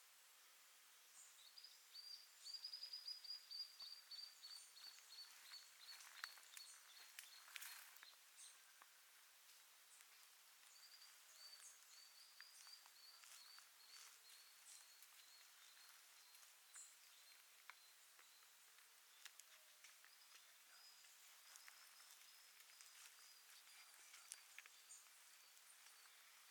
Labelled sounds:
Pied Puffbird (Notharchus tectus)
- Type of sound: song
- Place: Colosó, Sucre, Colombia
- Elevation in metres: 130
- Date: 2017-02-18 12:00